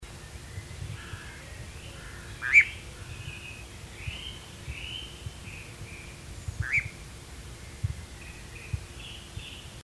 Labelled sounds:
European Nightjar (Caprimulgus europaeus)
- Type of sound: flight call
- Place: Longeville-sur-Mer, Pays de la Loire, France
- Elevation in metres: 12
- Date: 2010-07-17 5:30